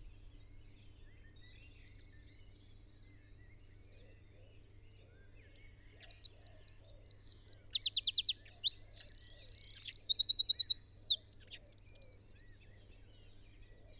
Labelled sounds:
Eurasian Wren (Troglodytes troglodytes)
- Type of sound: song